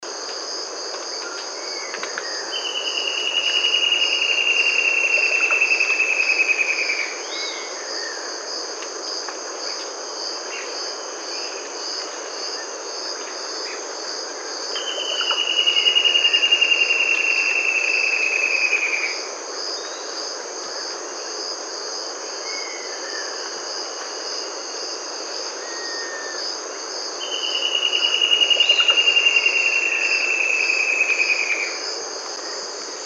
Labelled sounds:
White-browed Antbird (Myrmoborus leucophrys)
- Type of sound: song
- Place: Amazonia Lodge, Manu, Madre de Dios, Peru
- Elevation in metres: 480
- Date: 2018-05-28 09:33